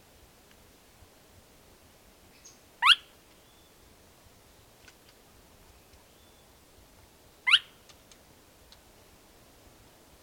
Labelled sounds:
Blackish Tapaculo (Scytalopus latrans)
- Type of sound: call